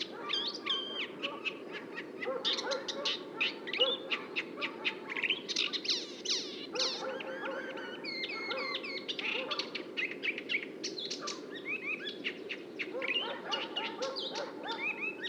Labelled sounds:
Thick-billed Warbler (Arundinax aedon)
- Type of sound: song